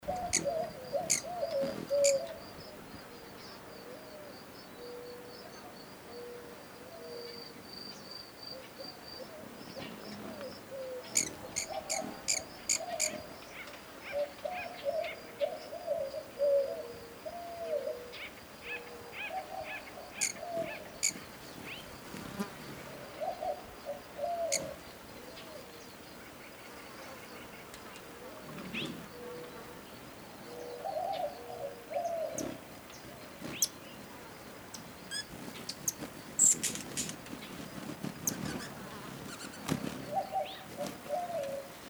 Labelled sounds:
Berylline Hummingbird (Saucerottia beryllina)
- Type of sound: call, flight call
- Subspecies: viola
- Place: Portal, Arizona, United States
- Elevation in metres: 1400
- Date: 2013-06-03 18:00
- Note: all recordings from 3-7 June 2013 from Portal are of the same bird, a male; a rarity at this location; many standard flight calls, then I believe the call at 0:35.2 is Berylline high call and then the interaction at 0:36.4 (after Magnificent chips) is, too